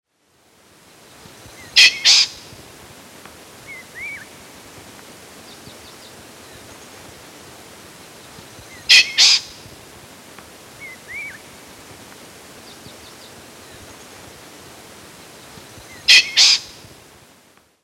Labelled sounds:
Golden Pheasant (Chrysolophus pictus)
- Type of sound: song
- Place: Wolong National Park, Sichuan, China
- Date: 1995-05-19